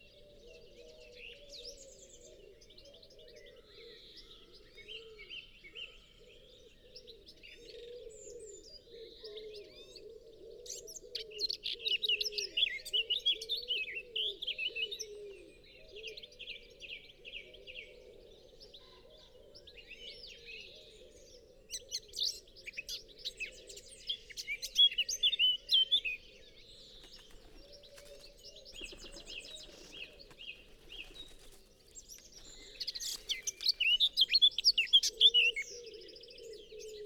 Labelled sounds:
Eurasian Blackcap (Sylvia atricapilla)
- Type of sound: song
- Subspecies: atricapilla
- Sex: male
- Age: adult
- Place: Ryedale District (near Helperthorpe), North Yorkshire, England, United Kingdom
- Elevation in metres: 80
- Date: 2020-05-03 05:45